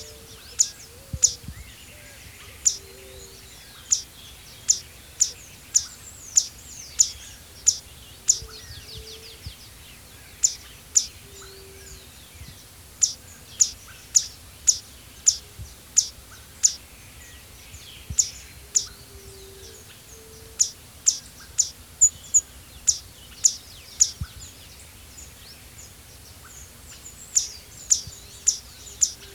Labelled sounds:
White-bellied Hummingbird (Elliotomyia chionogaster)
- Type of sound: song